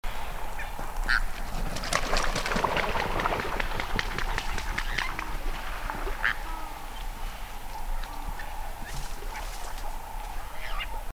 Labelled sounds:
African Darter (Anhinga rufa)
- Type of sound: mechanical taking-off sounds
- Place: Monte Christo, Joe's place, Namibia
- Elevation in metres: 1400
- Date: 2013-11-02 06:25
- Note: I know, this is cheating. The sound is of a bird sitting on a stick just above the water level, and as I am getting closer, it takes off, with the typical sound of a clumsy water bird. What you hear is wings and wings slapping on the water. Observe: this is apparently the first recording of Striated Heron (calls) for the African mainland